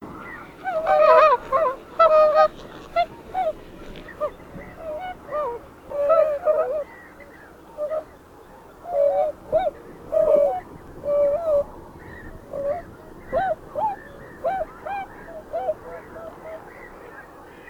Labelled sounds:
Tundra Swan (Cygnus columbianus)
- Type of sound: call
- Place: Tuula, Saue Parish, Harju County, Estonia
- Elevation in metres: 40
- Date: 2012-04-02 06:00